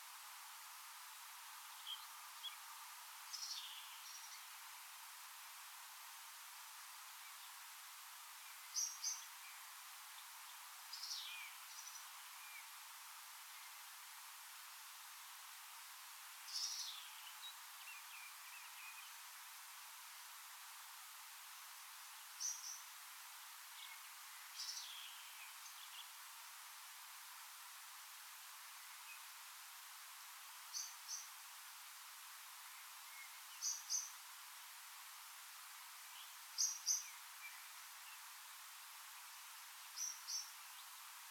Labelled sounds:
Common Blackbird (Turdus merula)